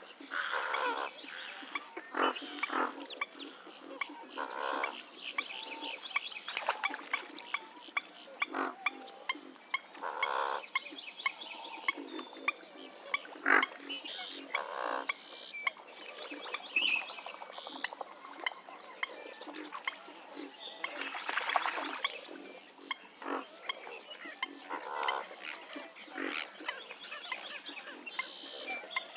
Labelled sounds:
Purple Gallinule (Porphyrio martinica)